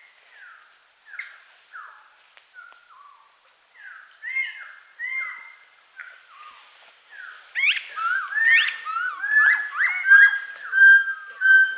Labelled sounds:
Raggiana Bird-of-paradise (Paradisaea raggiana)
- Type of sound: call